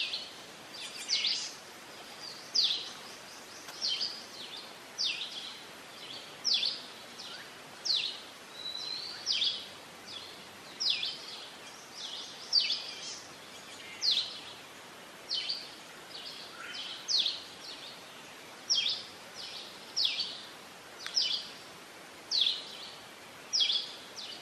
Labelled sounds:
Chivi Vireo (Vireo chivi)
- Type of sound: song